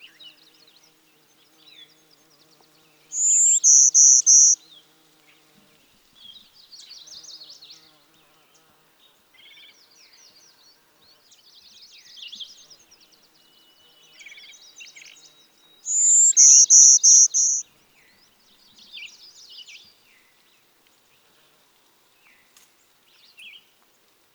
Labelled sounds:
Golden-winged Warbler (Vermivora chrysoptera)
- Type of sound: song